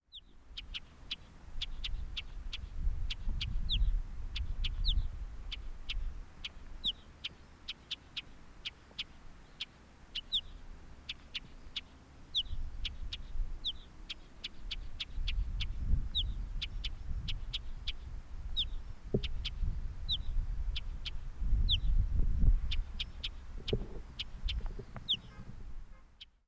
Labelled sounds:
Northern Wheatear (Oenanthe oenanthe)
- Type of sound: call
- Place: Mandalgovi, Saintsagaan, Dundgovi, Mongolia
- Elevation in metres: 1400
- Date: 2019-07-10 08:00